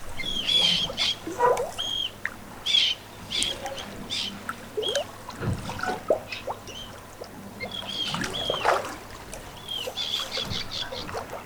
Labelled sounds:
Arctic Tern (Sterna paradisaea)
- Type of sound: flight call
- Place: North Sea, offshore, Germany
- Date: 2010-08-06
- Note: AD, JUV